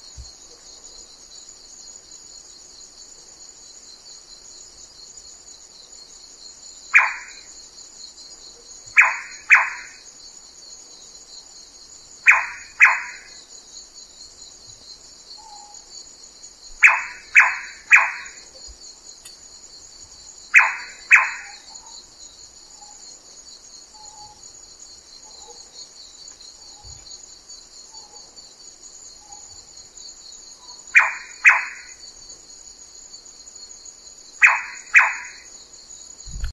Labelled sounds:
Mees's Nightjar (Caprimulgus meesi)